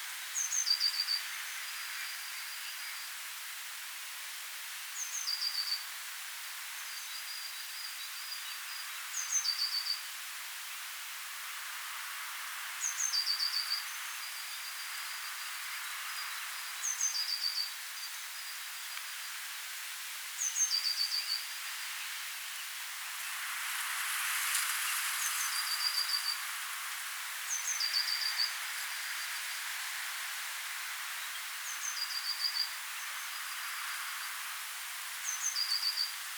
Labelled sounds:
Eurasian Blue Tit (Cyanistes caeruleus)
- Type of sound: song